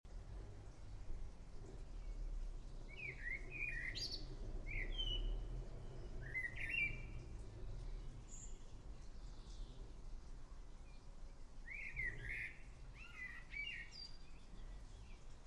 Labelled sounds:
Common Blackbird (Turdus merula)
- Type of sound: song
- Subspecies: merula
- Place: Norwich, United Kingdom
- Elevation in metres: 30
- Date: 2016-06-16 19:30
- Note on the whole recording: Same male as in other recordings by myself at this locality